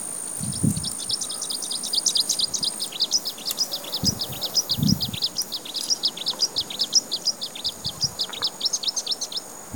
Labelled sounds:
Long-tailed Reed Finch (Donacospiza albifrons)
- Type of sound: song
- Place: Coxilha Rica, Lages, Santa Catarina, Brazil
- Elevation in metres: 1000
- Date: 2019-01-30 10:00